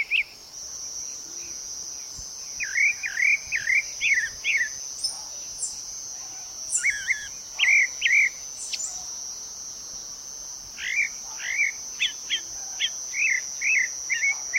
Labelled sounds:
Pale-breasted Thrush (Turdus leucomelas)